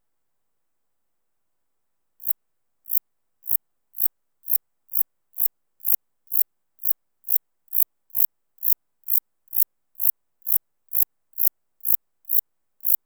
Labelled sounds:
Basque Bush-cricket (Zeuneriana abbreviata)
- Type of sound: calling song
- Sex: male
- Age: adult
- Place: (Pyrénées Atlantiques) Buzy, Tourbiere d’ Ourte et Serruse, 8-VIII-2020 – loc 1, France
- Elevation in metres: 368
- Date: 2020-08-09 01:23
- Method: studio recording